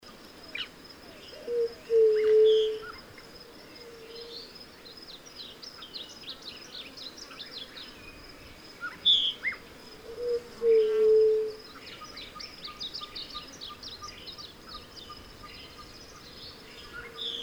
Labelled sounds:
White-tipped Dove (Leptotila verreauxi)
- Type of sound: song
- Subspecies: angelica
- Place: Road to Santa Rosa at km 243 on Hwy 16, Sonora, Mexico
- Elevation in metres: 800
- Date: 2013-08-17 08:44